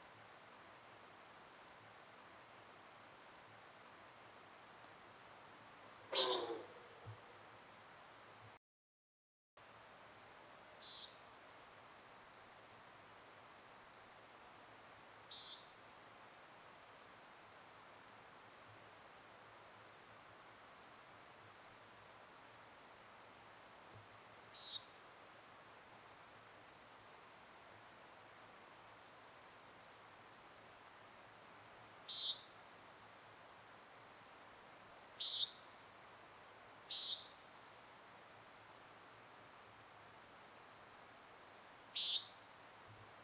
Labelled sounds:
Common Nighthawk (Chordeiles minor)
- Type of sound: call